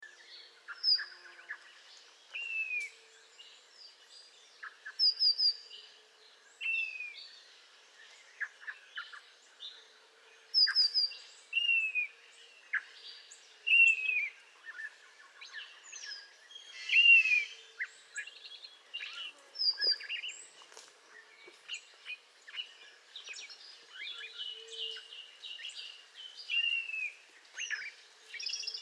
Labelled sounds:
West Mexican Euphonia (Euphonia godmani)
- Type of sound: call
- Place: Tecuitata (pueblo), Nayarit, Mexico
- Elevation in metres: 400
- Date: 2019-04-28 10:39